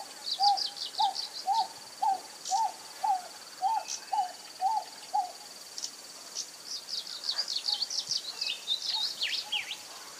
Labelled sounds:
Kamchatka Leaf Warbler (Phylloscopus examinandus)